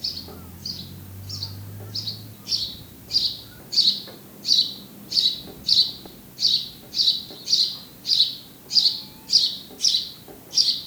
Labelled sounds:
House Sparrow (Passer domesticus)